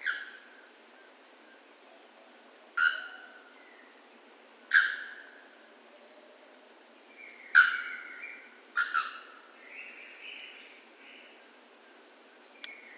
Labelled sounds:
Bare-throated Bellbird (Procnias nudicollis)
- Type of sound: song